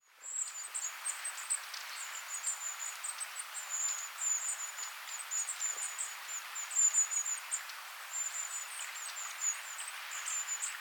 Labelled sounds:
Long-tailed Tit (Aegithalos caudatus)
- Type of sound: alarm call, flight call
- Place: Störsvik, Siuntio, Uusimaa, Finland
- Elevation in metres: 0
- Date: 2020-01-23 13:05
- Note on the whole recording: Recorded from a cape. A Flock of Long-tailed tits is trying to cross a sea